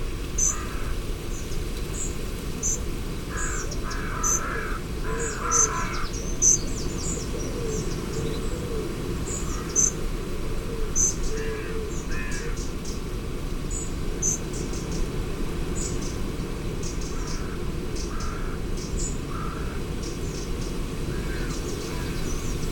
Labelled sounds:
Spotted Flycatcher (Muscicapa striata)